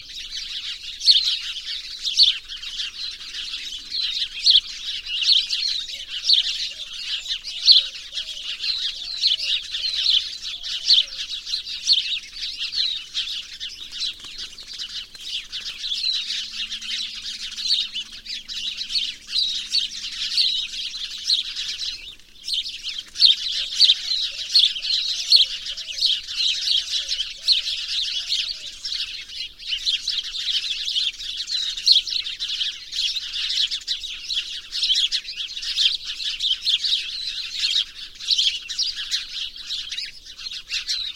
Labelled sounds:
House Sparrow (Passer domesticus)
- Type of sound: call
- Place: SAn Agustin Etla, Lombriabono, Mexico
- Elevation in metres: 1700
- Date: 2014-03-03 06:30
- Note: many bird roosting in bamboo